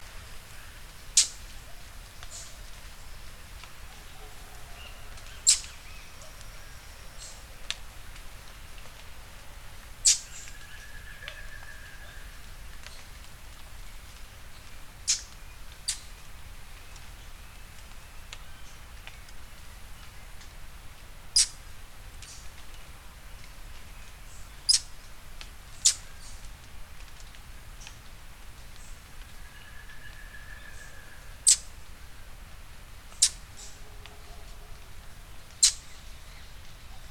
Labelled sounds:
Rufous Gnateater (Conopophaga lineata)
- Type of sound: call
- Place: Intervales National Park, Sao Paulo, Brazil
- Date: 2004-08-07 07:00
- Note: ID certainty 100%. (Archiv. tape 332 side B track 11 seq. A)